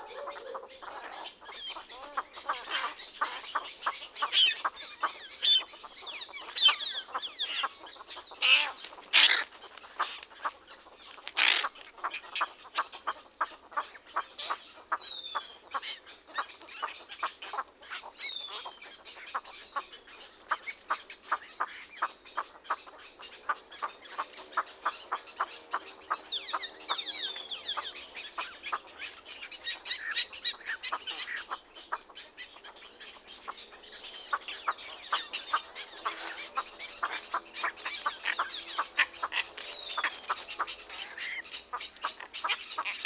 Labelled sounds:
Western Cattle Egret (Bubulcus ibis)